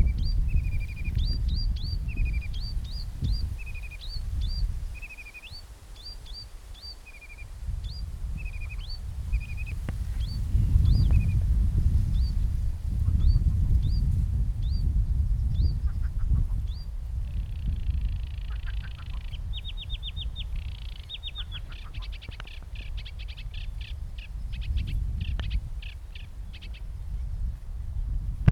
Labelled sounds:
Sedge Warbler (Acrocephalus schoenobaenus)
- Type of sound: song